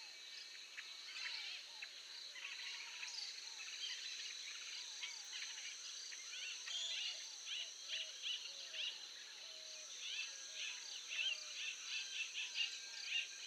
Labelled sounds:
Roadside Hawk (Rupornis magnirostris)
- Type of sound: call